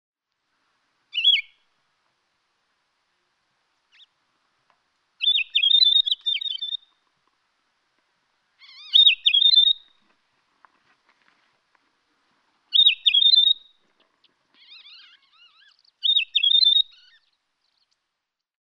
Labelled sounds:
Large-billed Lark (Galerida magnirostris)
- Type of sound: song
- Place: Eierkop area, R355, Western Cape, South Africa
- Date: 2017-09-18 08:30